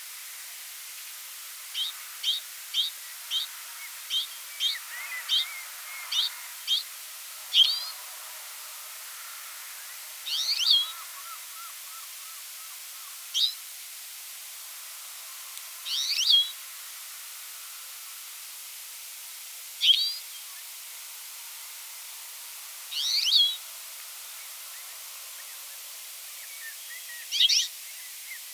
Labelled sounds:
Twite (Linaria flavirostris)
- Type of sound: call, song
- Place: Straumsbukta SNI, Norway
- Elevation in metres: 10
- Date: 2020-05-10 08:30